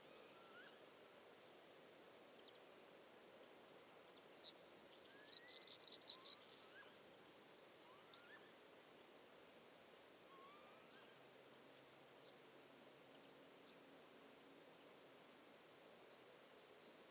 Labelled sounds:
Yellowhammer (Emberiza citrinella)
- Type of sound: song